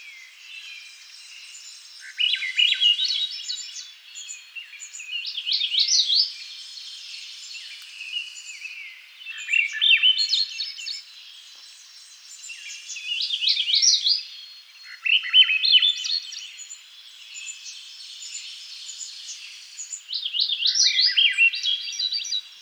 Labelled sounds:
Magnolia Warbler (Setophaga magnolia)
- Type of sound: song